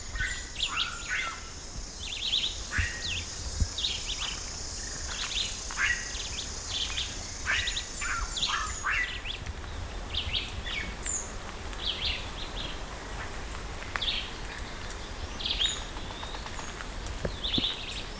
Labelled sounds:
Red-rumped Cacique (Cacicus haemorrhous)
- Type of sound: song
- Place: PP Urugua-i, Misiones, Argentina
- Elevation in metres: 320
- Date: 2018-12-02 07:00